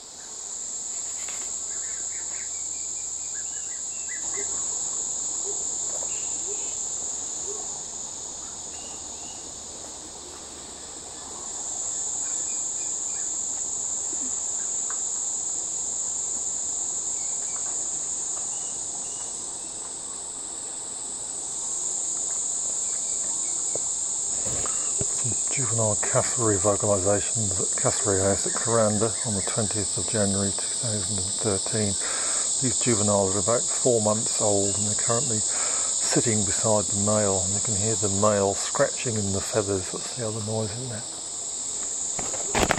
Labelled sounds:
Southern Cassowary (Casuarius casuarius)
- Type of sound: call